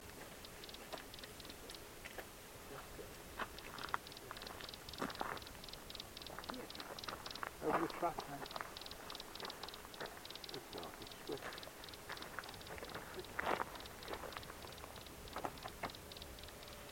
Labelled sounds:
Oriental Plover (Charadrius veredus)
- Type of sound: call, flight call
- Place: Bulgan, Ömnögovi, Mongolia
- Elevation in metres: 1400
- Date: 2017-05-22 05:00